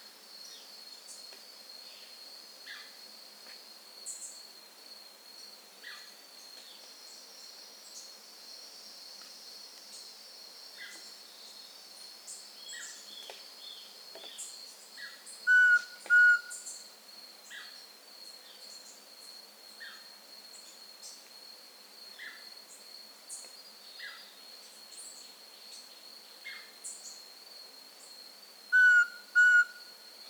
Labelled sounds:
East Brazilian Pygmy Owl (Glaucidium minutissimum)
- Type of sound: song